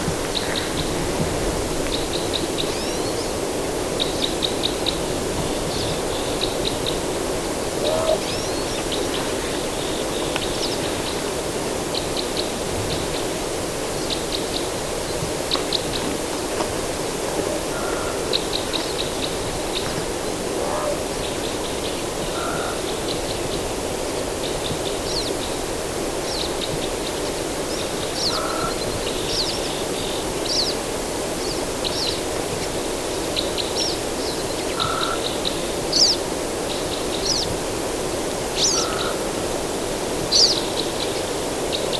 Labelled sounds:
Red Crossbill (Loxia curvirostra)
- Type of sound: flight call
- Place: Watch Lake Road, near Lone Butte, Cariboo, British Columbia, Canada
- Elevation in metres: 1100
- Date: 2019-04-01 13:14
- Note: Recorded in an area with Douglas fir, a clearing, and in an area that had been logged within the last decade or so. Equpment: Sony PCM-M10 recorder, a Sennheiser ME62 microphone, and a Telinga 22 inch parabolic dish hand-held